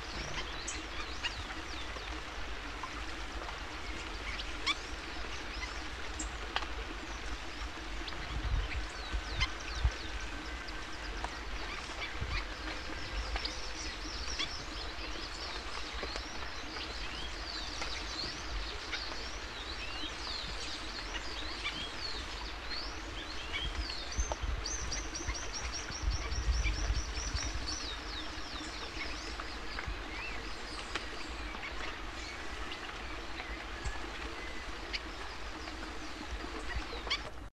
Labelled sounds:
Blue-naped Chlorophonia (Chlorophonia cyanea)
- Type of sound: call